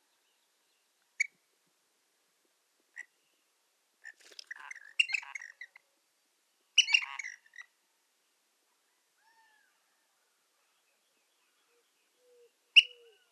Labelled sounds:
Ash-throated Flycatcher (Myiarchus cinerascens)